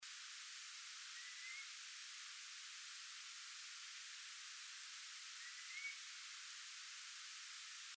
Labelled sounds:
Eurasian Curlew (Numenius arquata)
- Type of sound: call, flight call, migration, trekroep
- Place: Mortel, Mook en Middelaar, Limburg, Netherlands
- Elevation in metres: 20
- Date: 2018-06-20 00:30
- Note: Night recording. Sounds like Curlew (and I think it is one), but misses the second part of the call